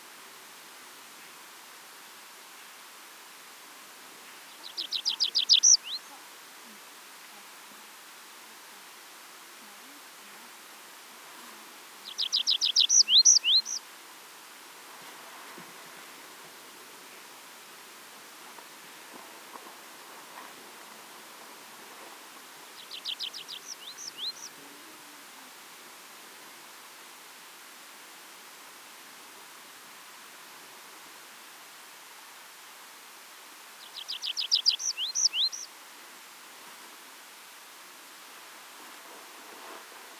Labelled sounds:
Tree Pipit (Anthus trivialis)